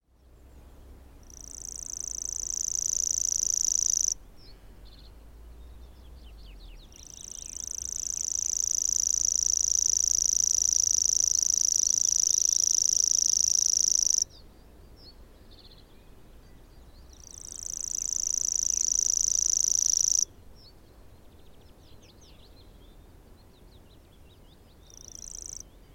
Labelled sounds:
Common Grasshopper Warbler (Locustella naevia)
- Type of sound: song
- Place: Ireland (near Armoy), Causeway Coast and Glens, Northern Ireland, United Kingdom
- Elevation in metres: 220
- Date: 2020-05-28 21:00
- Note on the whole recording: Grasshopper Warbler recorded among breeding habitat. The bird frequented knee-deep heather growing among mounds covered in grass. In reality, the terrain was deeply furrowed and the bird stayed hidden at all times. In the undergrowth of grass and heather, it had all it needed. In places, the chasms containing vegetation were almost one metre deep. Nearby, commercial forestry of various ages, as well as moorland with damp areas occupied by pockets of low willow thickets and Rowan, provided breeding habitat for other birds, such as Meadow Pipit, Cuckoo, Reed Bunting, Willow Warbler, Chaffinch and Crossbills. A selection of these can be heard in the background, such as Reed Bunting at 0:04, 0:14, 0:20 and 0:36 - basically, the Reed Bunting was singing throughout but when the Grasshopper Warbler sang, no other bird sounds could register on the clip. Chaffinch can be heard at 0:06, 0:40 and at the end. Willow Warbler is faint but discernible at 0:22 for a few seconds, and again at 0:26. Finally, a Lesser Redpoll flies over at 1:00